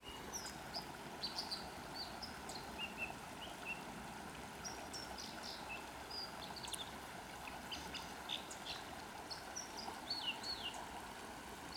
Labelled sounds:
American Dipper (Cinclus mexicanus)
- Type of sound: song
- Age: adult
- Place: Silver Falls State Park, Marion County, Oregon, United States
- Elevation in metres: 440
- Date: 2022-09-11 09:55
- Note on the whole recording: Recorded with iPhone SE. Saw AMDI in the creek singing